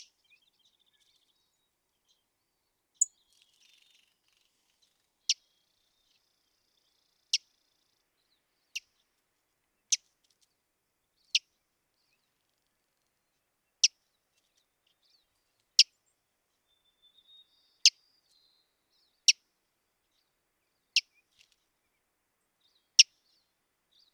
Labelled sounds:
Slate-colored Fox Sparrow (Passerella schistacea)
- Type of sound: call